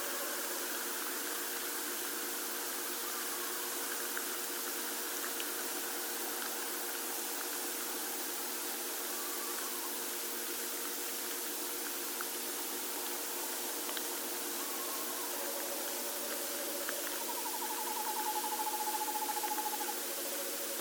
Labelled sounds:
Eastern Screech Owl (Megascops asio)
- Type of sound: song